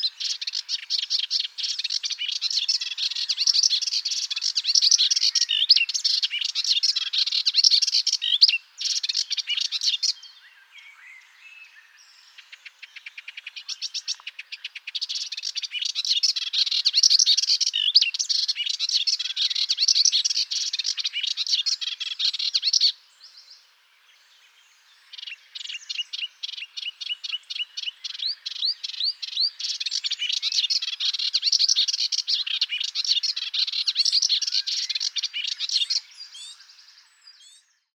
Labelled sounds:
Melodious Warbler (Hippolais polyglotta)
- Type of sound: song